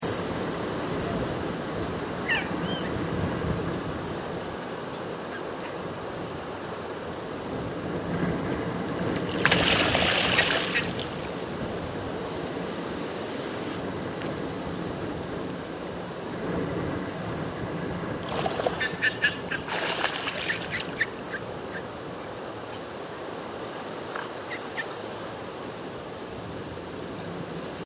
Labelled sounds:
Blue-billed Duck (Oxyura australis)
- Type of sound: call
- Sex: male
- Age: adult
- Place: Oatlands, Southern Midlands Council, Tasmania, Australia
- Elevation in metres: 400
- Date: 2021-01-24 17:30
- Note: Calls and splashes by two males as they chased each other around